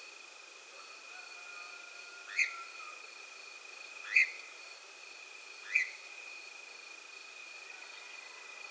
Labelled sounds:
European Nightjar (Caprimulgus europaeus)
- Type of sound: nocturnal flight call
- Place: Santa Coloma de Queralt, Catalunya, Spain
- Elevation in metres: 700
- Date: 2021-08-22 06:02